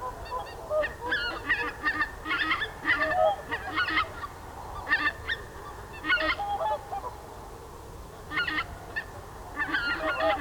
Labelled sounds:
Greater White-fronted Goose (Anser albifrons)
- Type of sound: nocturnal flight call